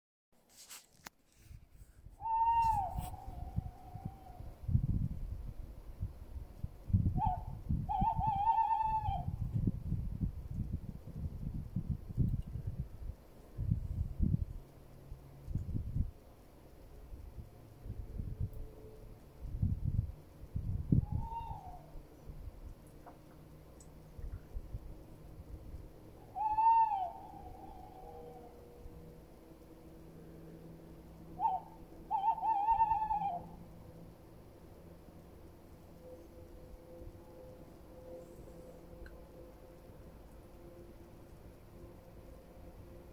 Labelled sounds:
Tawny Owl (Strix aluco)
- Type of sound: call
- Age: adult
- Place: Great Britain (near Falkirk), Falkirk, Scotland, United Kingdom
- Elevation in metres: 10
- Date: 2020-12-31 01:02
- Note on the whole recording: 2 Birds calling to each other